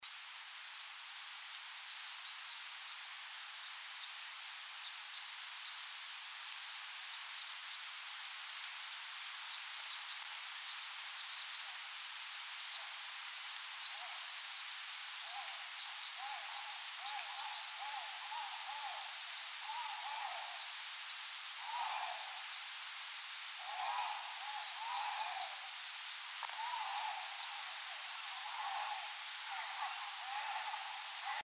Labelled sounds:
Bicolored Flowerpecker (Dicaeum bicolor)
- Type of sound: call, song
- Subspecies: bicolor
- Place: Ulot River, Paranas, Samar National Park, Eastern Visayas, Philippines
- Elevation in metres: 140
- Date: 2020-02-24 08:34